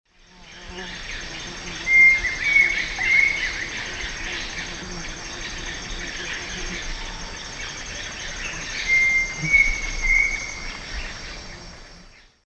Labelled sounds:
Pheasant Cuckoo (Dromococcyx phasianellus)
- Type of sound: song
- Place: Sucumbíos: Imuyacocha (Lagartococha), Ecuador
- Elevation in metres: 190